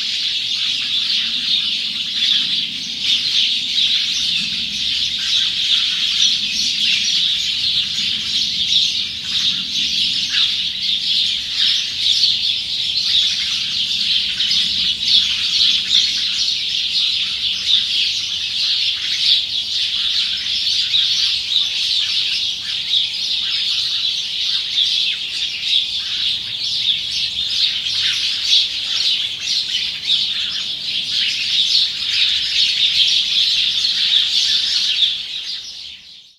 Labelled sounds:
House Sparrow (Passer domesticus)
- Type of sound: call